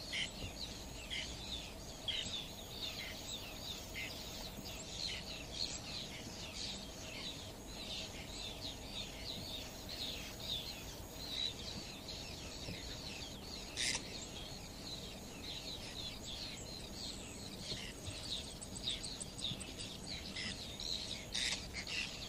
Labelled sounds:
Whiskered Tern (Chlidonias hybrida)